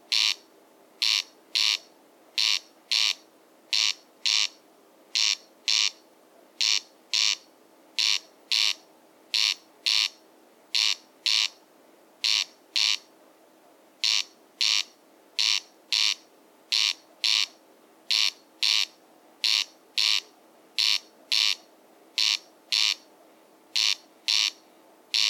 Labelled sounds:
Corn Crake (Crex crex)
- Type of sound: song